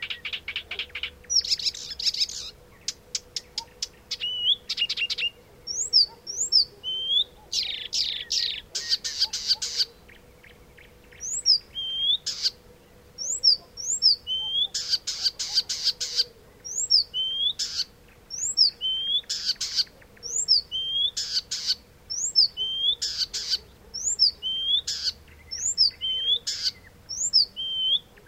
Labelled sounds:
Blyth's Reed Warbler (Acrocephalus dumetorum)
- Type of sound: song